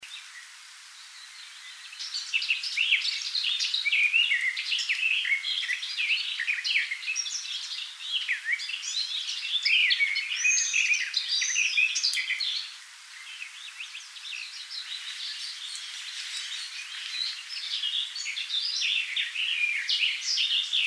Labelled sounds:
Garden Warbler (Sylvia borin)
- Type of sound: alarm call, song
- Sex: male
- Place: Torfowe Kłyle, Jastarnia, Powiat pucki, Pomorskie, Poland
- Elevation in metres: 0
- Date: 2022-05-30 14:30
- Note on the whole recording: 3 males